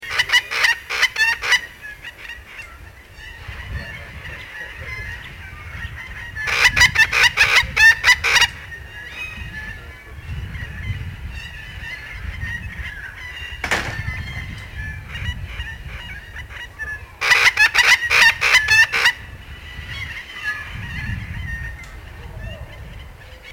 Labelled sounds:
Black Currawong (Strepera fuliginosa)
- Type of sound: song
- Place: Middlesex, Kentish Council, Tasmania, Australia
- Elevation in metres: 900
- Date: 2022-04-12 09:30